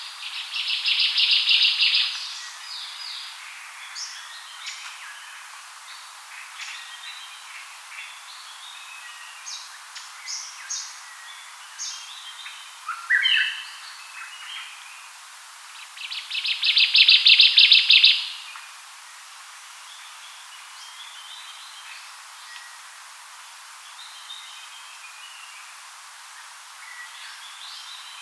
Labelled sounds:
Evergreen Forest Warbler (Bradypterus lopezi)
- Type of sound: song
- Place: Dibililo camp, Mafwemiro forest, Mpwapwa, Dodoma Region, Tanzania
- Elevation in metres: 1972
- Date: 2019-06-12 07:22